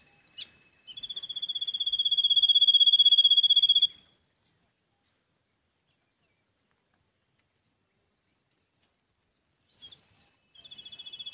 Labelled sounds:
Trilling Cisticola (Cisticola woosnami)